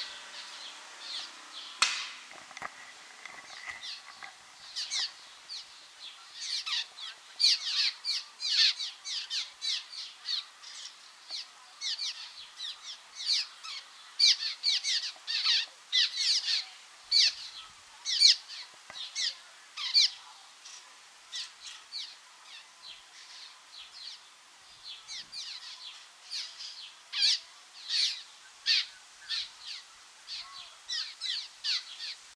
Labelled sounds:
American Cliff Swallow (Petrochelidon pyrrhonota)